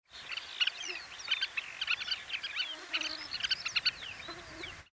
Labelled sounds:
Black-winged Pratincole (Glareola nordmanni)
- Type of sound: flight call
- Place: Korgalzhyn region, Akmola, Kazakhstan
- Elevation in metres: 300
- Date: 2013-05-07 19:20